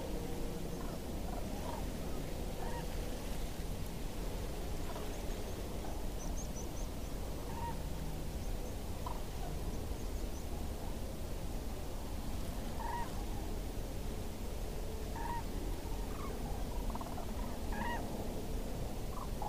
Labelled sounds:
Common Crane (Grus grus)
- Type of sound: flight call